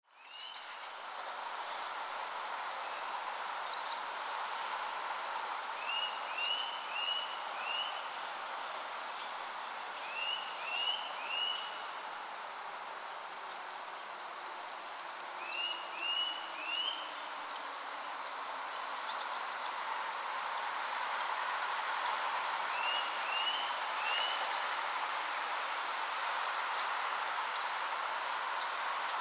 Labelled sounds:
Bohemian Waxwing (Bombycilla garrulus)
- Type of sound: flight call
- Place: Moscow, gorod Moskva, Moscow, Russian Federation
- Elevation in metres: 140
- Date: 2010-04-04 18:30